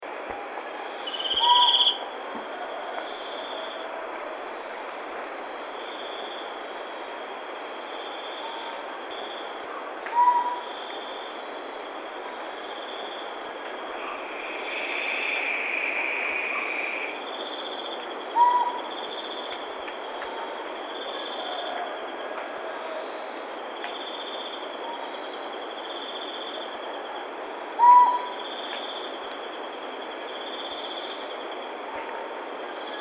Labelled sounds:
Rinjani Scops Owl (Otus jolandae)
- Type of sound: song
- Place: Gunung Rinjani, above Senaru, Lombok, West Nusa Tenggara, Indonesia
- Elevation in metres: 550
- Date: 2012-11-14 04:12
- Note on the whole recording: Possibly not the same individual as XC166523, XC166522, XC166521